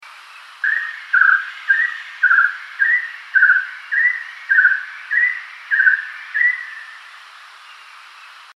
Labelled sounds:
Green-legged Partridge (Tropicoperdix chloropus)
- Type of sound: song
- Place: Bach Ma National Park, Vietnam
- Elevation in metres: 1000
- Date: 2010-03-14